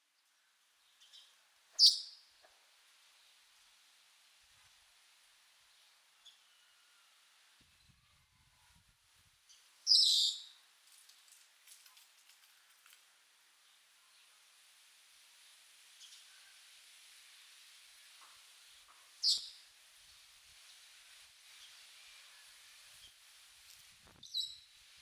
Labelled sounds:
Senegal Parrot (Poicephalus senegalus)
- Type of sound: call
- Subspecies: senegalus
- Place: Mermoz, Dakar, Senegal
- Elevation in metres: 10
- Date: 2015-03-15 15:30
- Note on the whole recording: Single bird calling while feeding